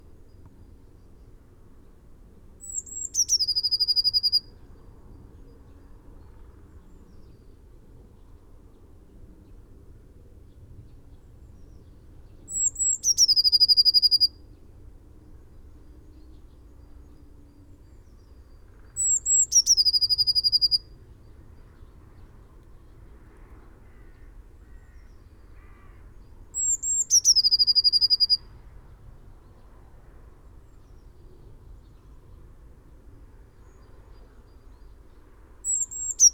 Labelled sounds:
Eurasian Blue Tit (Cyanistes caeruleus)
- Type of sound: song
- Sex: male
- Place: Ryedale (near West Lutton), North Yorkshire, England, United Kingdom
- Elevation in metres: 100
- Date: 2015-01-26 08:13